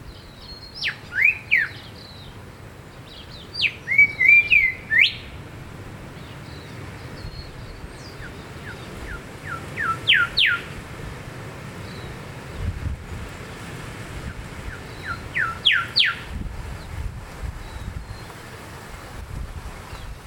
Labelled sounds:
Australian Golden Whistler (Pachycephala pectoralis)